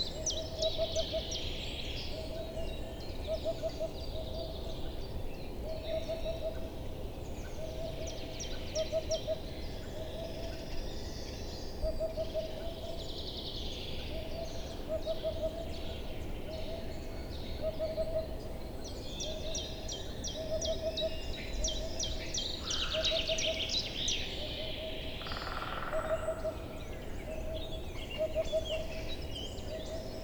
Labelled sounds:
Eurasian Hoopoe (Upupa epops)